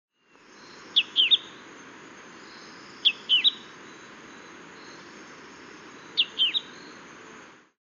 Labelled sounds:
Black-and-white Shrike-flycatcher (Bias musicus)
- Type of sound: call
- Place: East Usambara lowland forest, Tanga, Tanzania
- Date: 2019-11-03 16:30